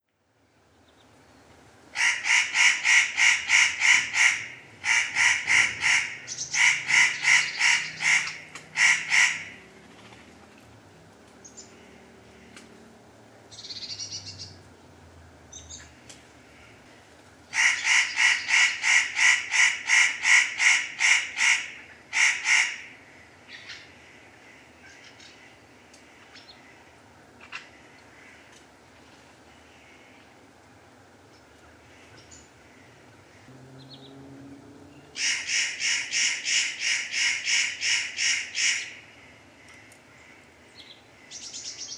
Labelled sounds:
Spotted Nutcracker (Nucifraga caryocatactes)
- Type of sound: begging call, call
- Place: Umeå stad, Västerbottens län, Sweden
- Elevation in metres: 10
- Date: 2022-07-12 19:00